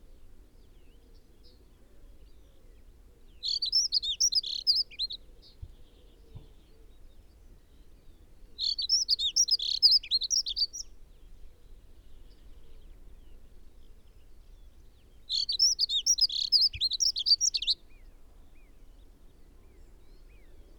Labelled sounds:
Dunnock (Prunella modularis)
- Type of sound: song